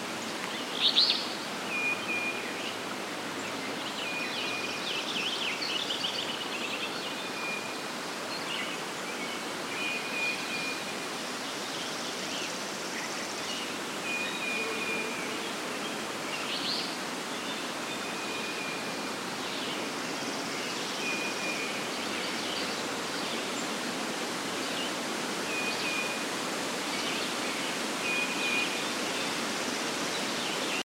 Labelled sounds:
Alder Flycatcher (Empidonax alnorum)
- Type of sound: song